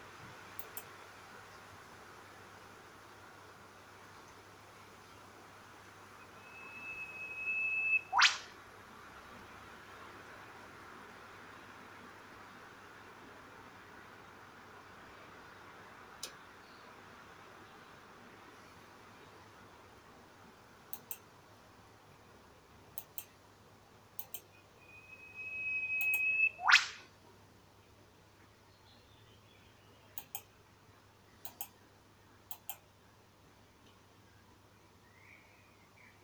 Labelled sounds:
Eastern Whipbird (Psophodes olivaceus)